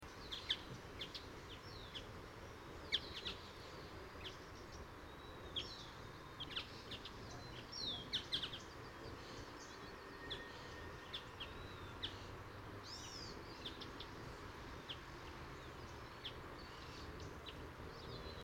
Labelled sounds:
Grey Silky-flycatcher (Ptiliogonys cinereus)
- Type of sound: call
- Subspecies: cinereus
- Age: adult
- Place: El Seminario, Mexico
- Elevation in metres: 2200
- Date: 2021-10-04 10:00